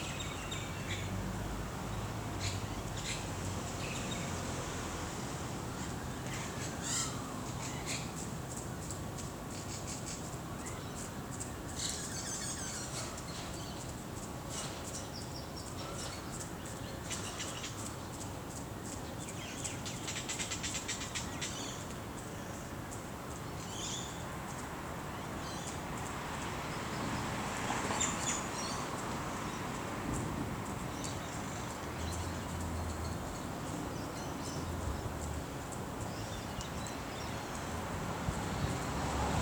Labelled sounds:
Common Myna (Acridotheres tristis)